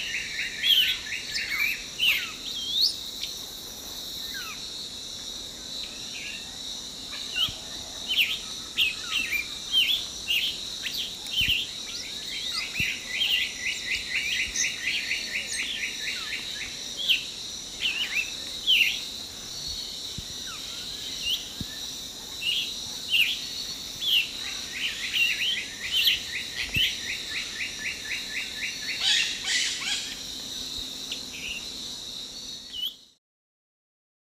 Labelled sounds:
Scarlet Tanager (Piranga olivacea)
- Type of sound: song